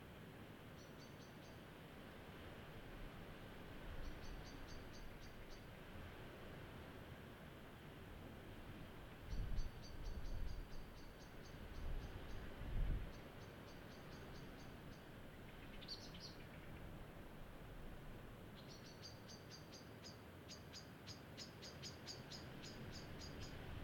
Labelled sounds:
Common Blackbird (Turdus merula)
- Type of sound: alarm call, call
- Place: Kinloch, Isle of Rum, Scotland, United Kingdom
- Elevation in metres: 10
- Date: 2021-03-31 20:42